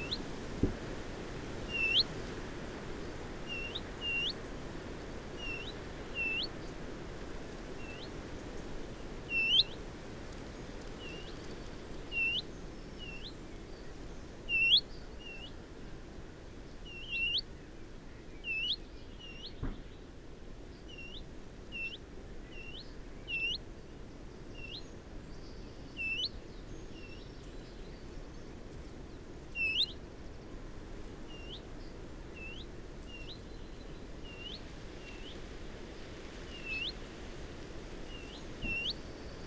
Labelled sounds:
Willow Warbler (Phylloscopus trochilus)
- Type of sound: call